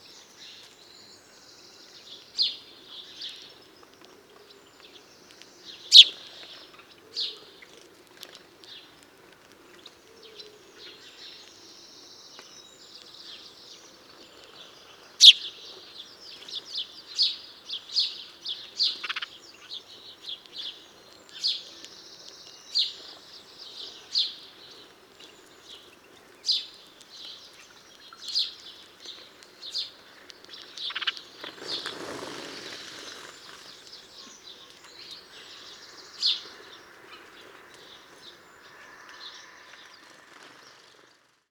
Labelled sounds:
House Sparrow (Passer domesticus)
- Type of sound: call